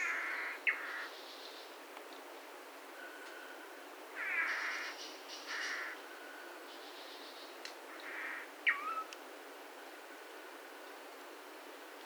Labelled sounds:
Blue Manakin (Chiroxiphia caudata)
- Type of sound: Lekking display